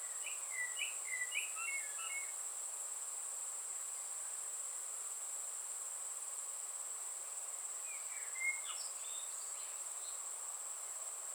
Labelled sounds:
Common Blackbird (Turdus merula)